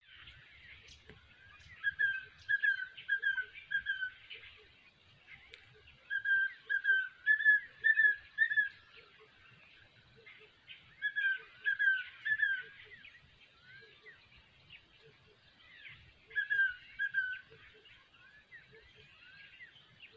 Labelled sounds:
Spotted Palm Thrush (Cichladusa guttata)
- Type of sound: song
- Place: Mandegee farm, oloitoktok, Kenya
- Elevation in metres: 1500
- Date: 2020-08-22 08:32